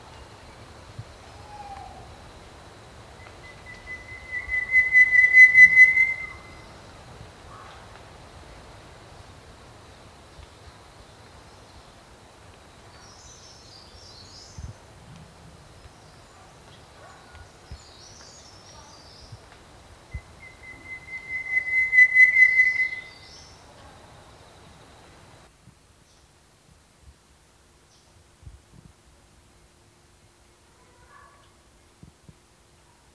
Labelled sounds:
Black Pitohui (Melanorectes nigrescens)
- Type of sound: song